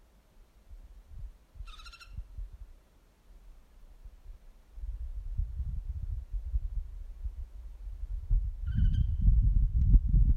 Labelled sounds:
Northern Hawk-Owl (Surnia ulula)
- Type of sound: alarm call